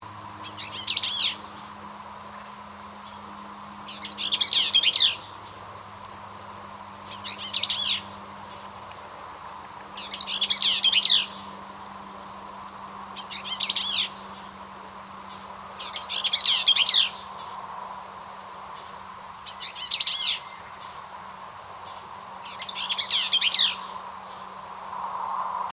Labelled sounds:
Bell's Vireo (Vireo bellii)
- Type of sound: song
- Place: Laguna Division Conservation Area, Yuma County, Arizona, United States
- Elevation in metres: 50
- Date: 2021-05-13 08:30